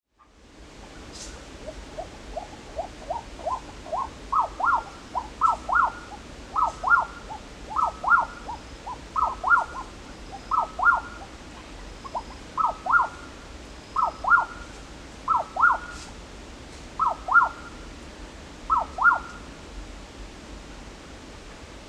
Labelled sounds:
Freckled Nightjar (Caprimulgus tristigma)
- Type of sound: song
- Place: Makhado Local Municipality (near Louis Trichardt), Vhembe District Municipality, Limpopo, South Africa
- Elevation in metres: 1100
- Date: 2023-09-02 21:30